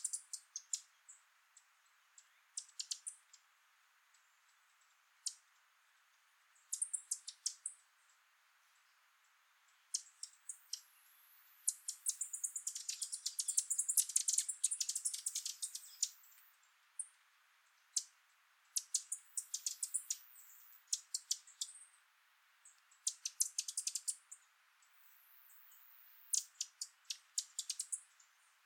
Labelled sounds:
Ashy-throated Bush Tanager (Chlorospingus canigularis)
- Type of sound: song